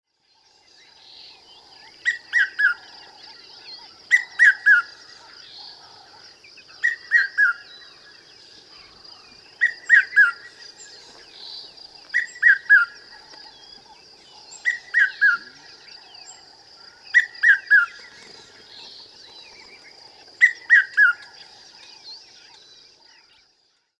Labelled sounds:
Red-chested Cuckoo (Cuculus solitarius)
- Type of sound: song
- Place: Nylsvley Nature Reserve, South Africa
- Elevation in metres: 1100
- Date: 2006-02-21